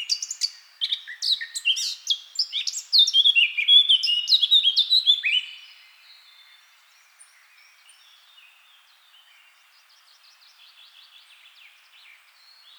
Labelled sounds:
Eurasian Blackcap (Sylvia atricapilla)
- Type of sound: song